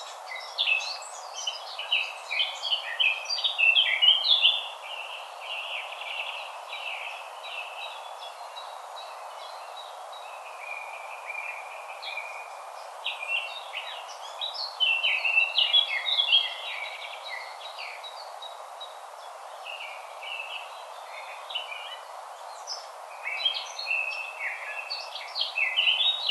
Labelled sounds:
Eurasian Blackcap (Sylvia atricapilla)
- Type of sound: song